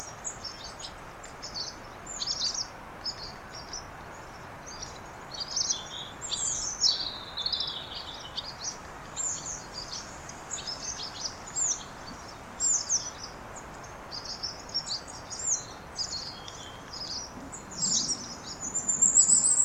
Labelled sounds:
Barn Swallow (Hirundo rustica)
- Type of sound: flight call
- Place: Estuário do Âncora, Caminha, Viana do Castelo, Portugal
- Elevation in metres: 0
- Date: 2024-03-30 10:34